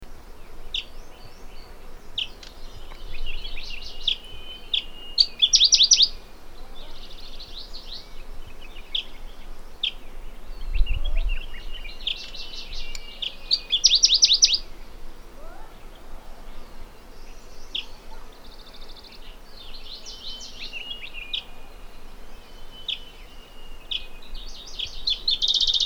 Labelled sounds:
Grey-crowned Warbler (Phylloscopus tephrocephalus)
- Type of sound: call, song
- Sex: male
- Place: nr Wanmu Dujuanyan, east of Lijiang, Yunnan, China
- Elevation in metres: 2700
- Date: 2012-06-10 12:55